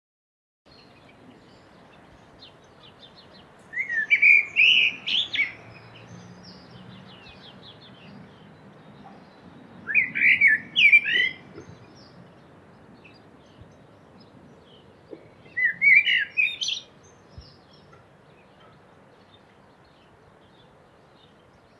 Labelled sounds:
Common Blackbird (Turdus merula)
- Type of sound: song
- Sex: male
- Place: Great Britain (near Saint Mellons), Cardiff, Wales, United Kingdom
- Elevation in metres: 10
- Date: 2021-03-07 11:30
- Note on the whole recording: Bird singing from mature trees by a stream in suburban setting. Recording modified to remove excess background noise